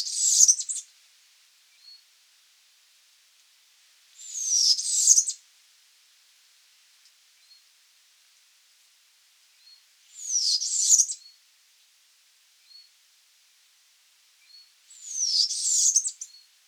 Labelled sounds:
Bananaquit (Coereba flaveola)
- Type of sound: song